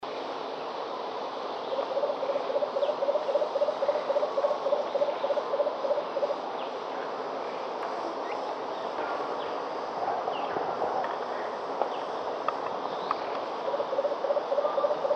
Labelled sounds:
Lemon-throated Barbet (Eubucco richardsoni)
- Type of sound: song
- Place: Parque Estadual Chandless, Santa Rosa do Purus, Acre, Brazil
- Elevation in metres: 250
- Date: 2008-08-07 11:30
- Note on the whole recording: DCB 629-13